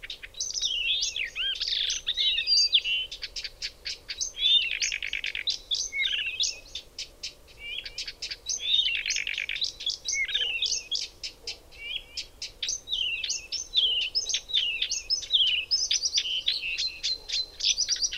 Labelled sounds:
Blyth's Reed Warbler (Acrocephalus dumetorum)